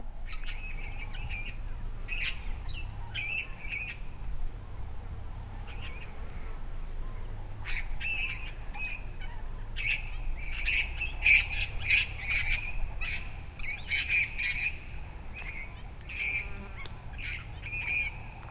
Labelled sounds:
Brown-necked Parrot (Poicephalus fuscicollis)
- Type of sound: flight call
- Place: Manyoni, Singida, Tanzania
- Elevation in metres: 1400
- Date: 2014-08-27 08:10
- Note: Several birds in flight 'en route' to feeding site and using usual flight path